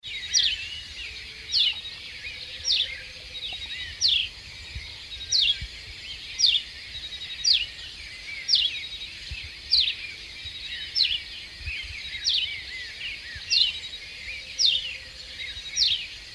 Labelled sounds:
Chivi Vireo (Vireo chivi)
- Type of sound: song
- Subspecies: pectoralis
- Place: Zamora-Chinchipe: SE Zumba: turnoff to Chito on La Chonta - El Chorro road, Ecuador
- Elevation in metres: 1100
- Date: 2004-02-12 06:12